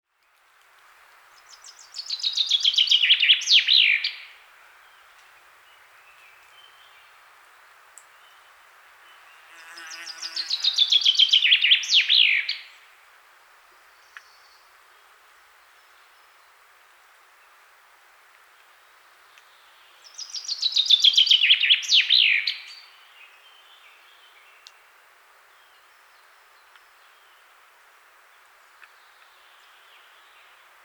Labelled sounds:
Common Chaffinch (Fringilla coelebs)
- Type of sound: song
- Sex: male
- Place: Gmina Iłowo-Osada (near Iłowo-Osada), Działdowo County, Warmian-Masurian Voivodeship, Poland
- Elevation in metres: 170
- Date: 2014-04-24 11:30
- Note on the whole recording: Same bird XC176211. Habitat: old mixed forest